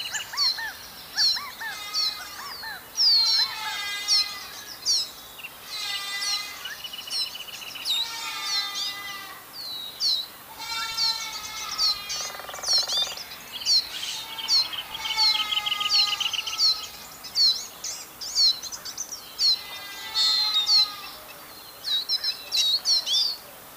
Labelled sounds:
Lesser Goldfinch (Spinus psaltria)
- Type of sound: begging call